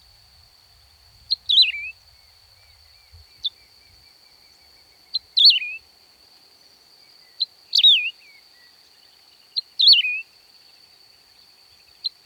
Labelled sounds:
Wedge-tailed Grass Finch (Emberizoides herbicola)
- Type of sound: song